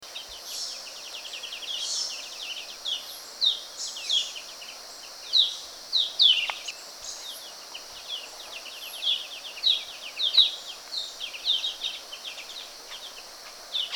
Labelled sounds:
Yellow-throated White-eye (Zosterops metcalfii)
- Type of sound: call
- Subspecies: metcalfii
- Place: Isabel Island - 500m sw of Tiratonga village, Solomon Islands
- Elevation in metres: 500
- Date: 2015-09-22 08:09